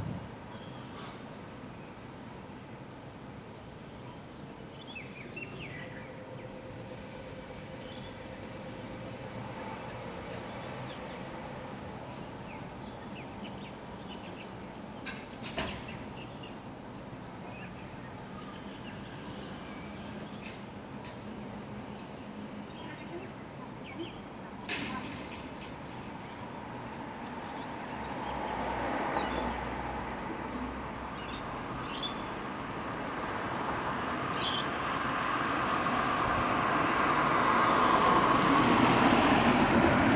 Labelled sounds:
Common Myna (Acridotheres tristis)